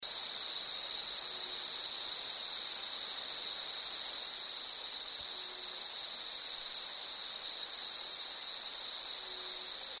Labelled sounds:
Bronze-olive Pygmy Tyrant (Pseudotriccus pelzelni)
- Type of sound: call
- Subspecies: annectens
- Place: Tandayapa Bird Lodge, Tandayapa Valley, Pichincha, Ecuador
- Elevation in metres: 1800
- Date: 2002-02-09 06:45